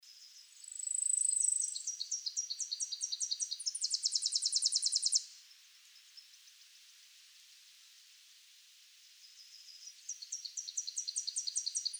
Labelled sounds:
Blackpoll Warbler (Setophaga striata)
- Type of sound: song
- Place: Azouzetta Lake, Pine Pass, British Columbia, Canada
- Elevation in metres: 900
- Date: 2014-06-20 14:07
- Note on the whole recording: 4th recording of this individual; recording volume improves later in the recording; more than a half hour after playback, so treated as natural vocalization (but full disclosure!); extra filtering to deal with highway noise